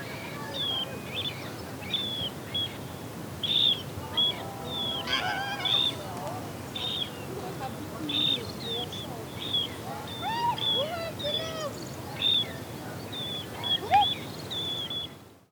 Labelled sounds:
Dunlin (Calidris alpina)
- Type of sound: call